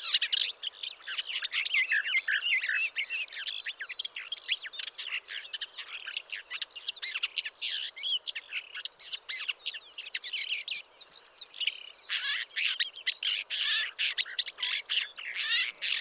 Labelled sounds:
Woodchat Shrike (Lanius senator)
- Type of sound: song